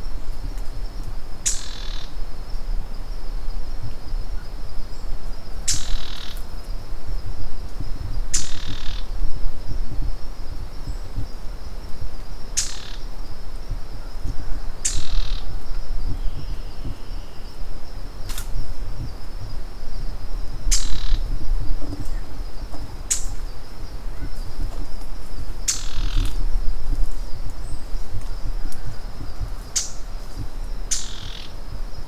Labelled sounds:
Rufous-capped Spinetail (Synallaxis ruficapilla)